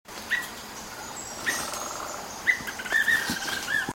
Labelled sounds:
Grey-headed Piprites (Piprites griseiceps)
- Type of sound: song
- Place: Valle Waraská, Honduras
- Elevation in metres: 600
- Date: 2019-03-28 10:00